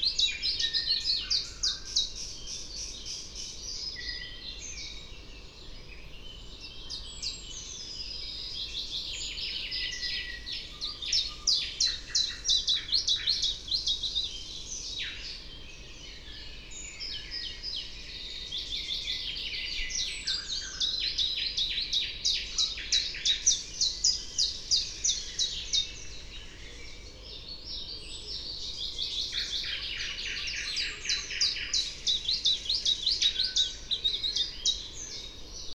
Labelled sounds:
Common Chiffchaff (Phylloscopus collybita)